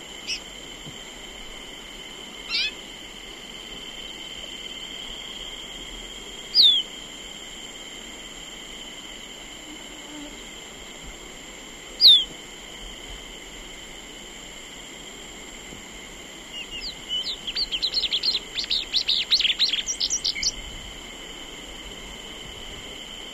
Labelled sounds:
Plumbeous Seedeater (Sporophila plumbea)
- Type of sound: song